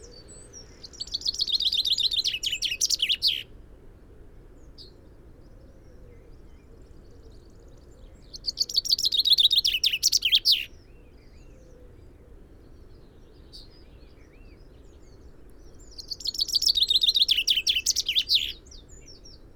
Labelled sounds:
Common Chaffinch (Fringilla coelebs)
- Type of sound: song